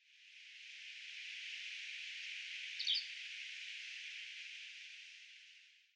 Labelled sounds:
Eurasian Skylark (Alauda arvensis)
- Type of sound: call, flight call
- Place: Bodegraven, Bodegraven-Reeuwijk, Zuid-Holland, Netherlands
- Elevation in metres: 0
- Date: 2018-11-01 05:51
- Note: Recorded during a Nocturnal session from the backyard of my house. Either this species or Skylark. For Woodlark this sound (to me at least) seems to fit slightly better but I'm not really sure if the recording is good enough to distinguish it